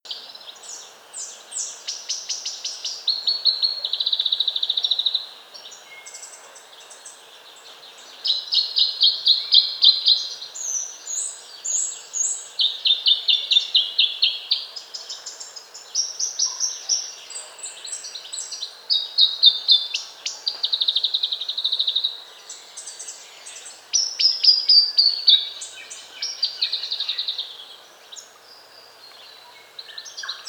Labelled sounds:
North Island Robin (Petroica longipes)
- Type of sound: song
- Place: Pukeatua, Waipa District, Waikato, New Zealand
- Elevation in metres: 460
- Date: 2016-12-13 09:45